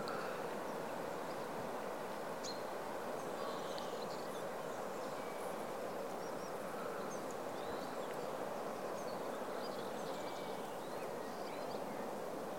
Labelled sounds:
Common Nightingale (Luscinia megarhynchos)
- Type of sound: song